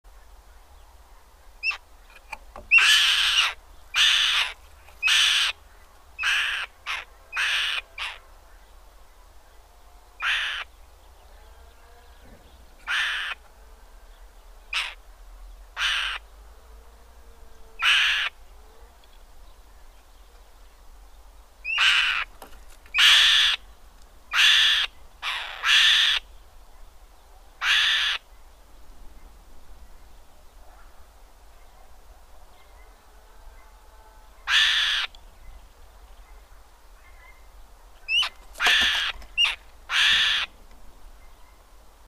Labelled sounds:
Black-winged Kite (Elanus caeruleus)
- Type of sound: call, flight call
- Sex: female, male
- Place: espartinas, sevilla, andalucía, Spain
- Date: 2017-01-20